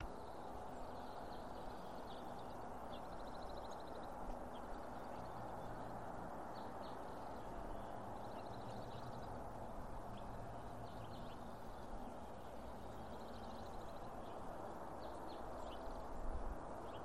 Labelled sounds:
Spotted Towhee (Pipilo maculatus)
- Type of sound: song
- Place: Lyons, Boulder County, Colorado, United States
- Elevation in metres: 1700
- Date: 2016-04-03 7:41